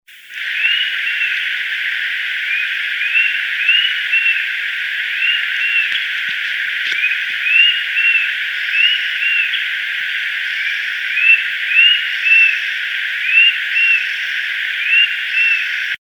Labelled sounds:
Grey-hooded Attila (Attila rufus)
- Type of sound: song
- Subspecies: rufus
- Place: Sendero Tres Picos, Parque Nacional do Itatiaia, Itatiaia, Rio de Janeiro, Brazil
- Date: 2007-09-19